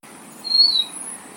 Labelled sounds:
Siberian Rubythroat (Calliope calliope)
- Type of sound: call
- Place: New Town, North 24 Parganas, West Bengal, India
- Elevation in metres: 0
- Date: 2019-10-31 15:00